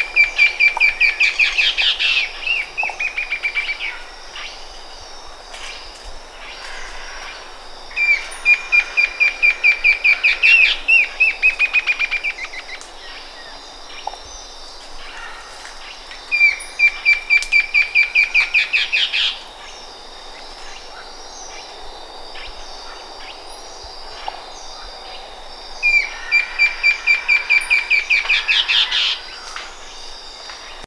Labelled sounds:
Spix's Warbling Antbird (Hypocnemis striata)
- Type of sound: canto